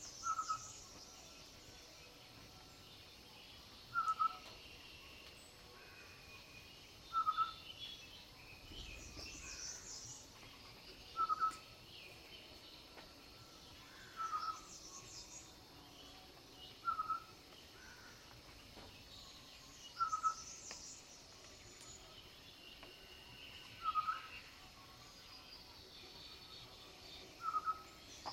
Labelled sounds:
Streak-breasted Scimitar Babbler (Pomatorhinus ruficollis)